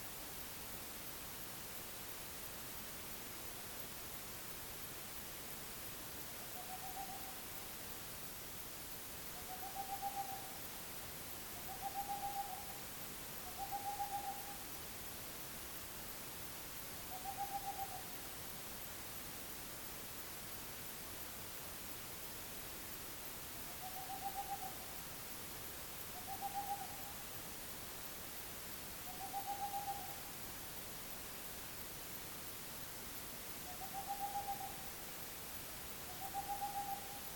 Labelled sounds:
Boreal Owl (Aegolius funereus)